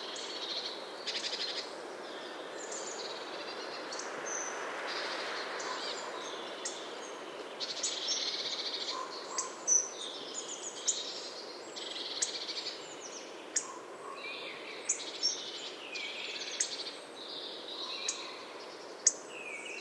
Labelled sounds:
Hawfinch (Coccothraustes coccothraustes)
- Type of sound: call